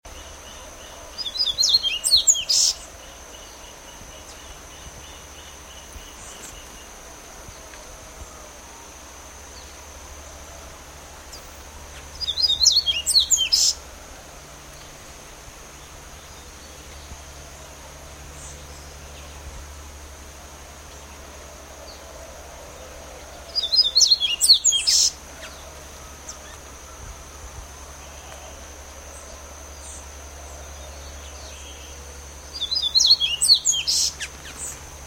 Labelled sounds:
Yellow-bellied Seedeater (Sporophila nigricollis)
- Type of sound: song
- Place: La Mesa, Cocle Province, Panama
- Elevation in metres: 650
- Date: 2008-08-28 11:00
- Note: An alternate song for the species